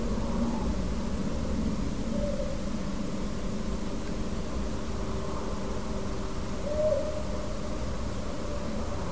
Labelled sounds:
Tawny Owl (Strix aluco)
- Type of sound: call
- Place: Home, Highland Council, Scotland, United Kingdom
- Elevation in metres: 70
- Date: 2020-05-19 00:00